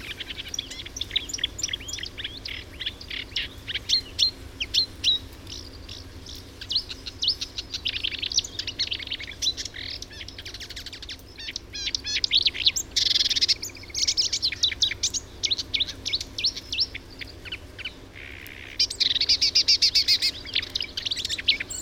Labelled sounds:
Marsh Warbler (Acrocephalus palustris)
- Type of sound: song